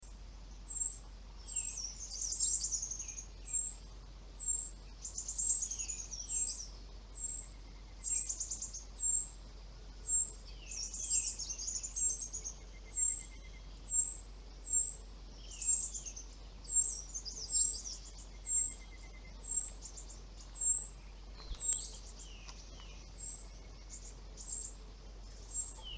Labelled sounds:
Rufous-bellied Niltava (Niltava sundara)
- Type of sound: call
- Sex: female
- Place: Rabdentse, West Sikkim, Sikkim, India
- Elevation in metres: 2000
- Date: 2018-06-03 05:10